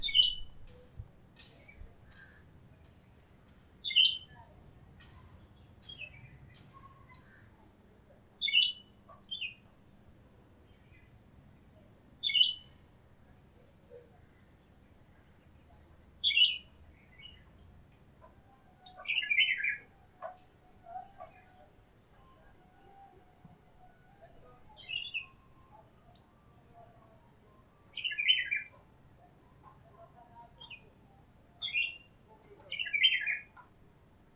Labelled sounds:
Red-whiskered Bulbul (Pycnonotus jocosus)
- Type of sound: call, song
- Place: Port Blair, South Andaman County, Andaman and Nicobar Islands, India
- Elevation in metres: 10
- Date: 2019-05-07 08:30